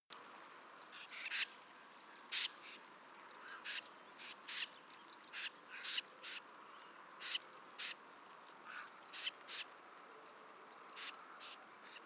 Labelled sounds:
Common Snipe (Gallinago gallinago)
- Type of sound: flight call
- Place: Cosqueville, Manche, Normandie, France
- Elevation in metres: 0
- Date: 2020-10-12 17:30